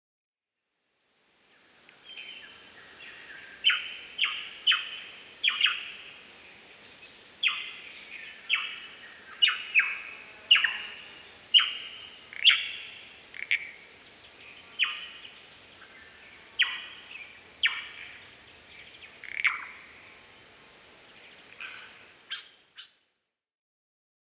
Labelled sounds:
White-eared Honeyeater (Nesoptilotis leucotis)
- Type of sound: song
- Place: Kanangra, New South Wales, Australia
- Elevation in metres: 1300
- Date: 2013-03-07 07:00